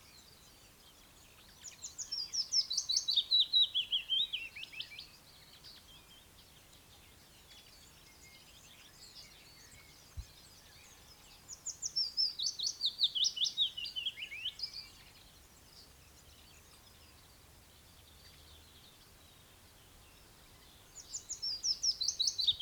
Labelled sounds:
Willow Warbler (Phylloscopus trochilus)
- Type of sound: song